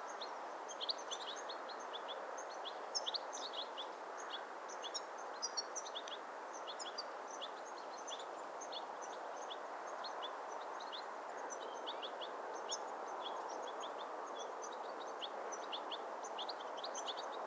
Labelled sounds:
European Goldfinch (Carduelis carduelis)
- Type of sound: call